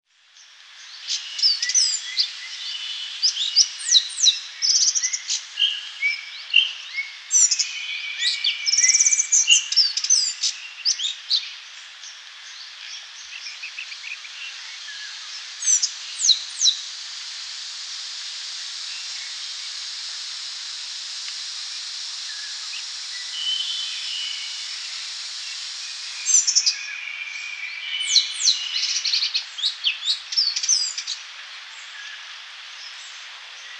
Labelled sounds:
Asian Brown Flycatcher (Muscicapa dauurica)
- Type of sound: song
- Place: Chhep, Cambodia
- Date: 2002-03-14